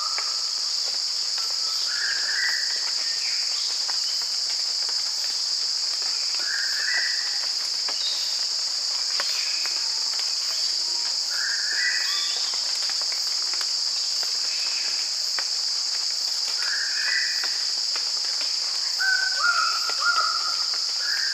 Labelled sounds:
Lesser Bird-of-paradise (Paradisaea minor)
- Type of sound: song